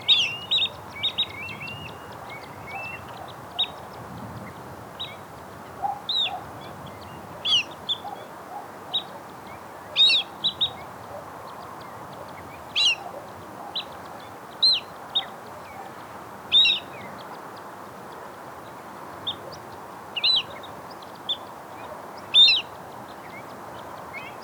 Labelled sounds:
Black-winged Stilt (Himantopus himantopus)
- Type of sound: call